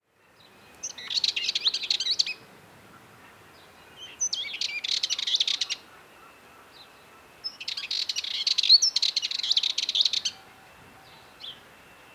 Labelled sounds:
Sardinian Warbler (Curruca melanocephala)
- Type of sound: song
- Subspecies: melanocephala
- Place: Marseille, Bouches-du-Rhône, Provence-Alpes-Côte d'Azur, France
- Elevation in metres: 10
- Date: 2015-04-25 09:00